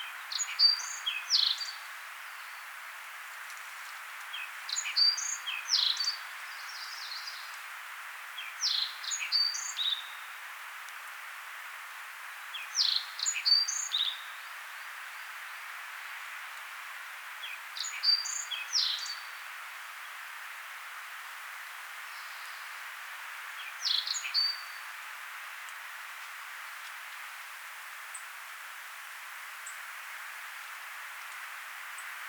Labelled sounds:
Black-faced Bunting (Emberiza spodocephala)
- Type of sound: song